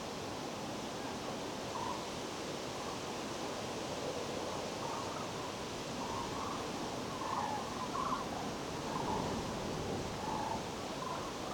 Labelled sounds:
Common Crane (Grus grus)